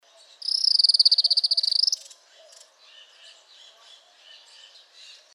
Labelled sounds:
Tropical Kingbird (Tyrannus melancholicus)
- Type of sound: call
- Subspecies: satrapa
- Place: Alamos, Sonora, Mexico
- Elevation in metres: 300
- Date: 2018-07-26 16:10